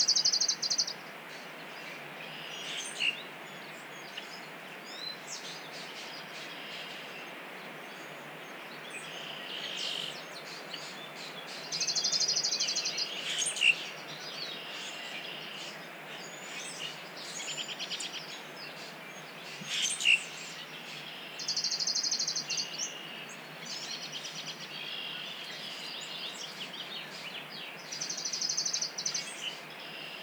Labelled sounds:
Orange-crowned Warbler (Leiothlypis celata)